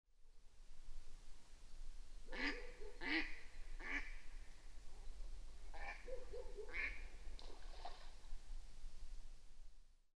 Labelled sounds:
Mallard (Anas platyrhynchos)
- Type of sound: call
- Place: Akcja Siemianowka Bird Ringing Station (near Siemianowka), Podlaskie Voivodeship, Poland
- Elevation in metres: 150
- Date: 2020-10-15 02:30